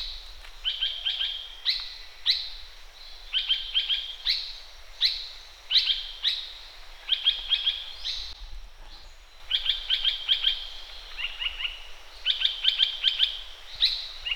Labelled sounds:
Australian Logrunner (Orthonyx temminckii)
- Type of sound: call